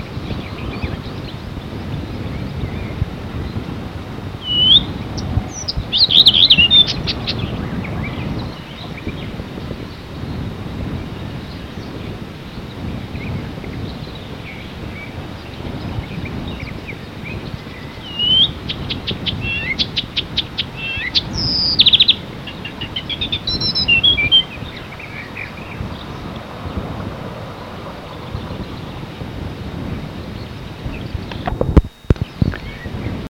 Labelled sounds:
Blyth's Reed Warbler (Acrocephalus dumetorum)
- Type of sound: song